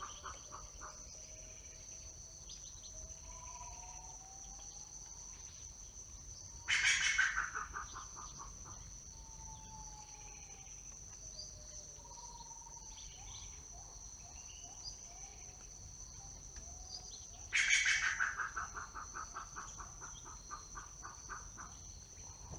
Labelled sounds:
Malayan Peacock-Pheasant (Polyplectron malacense)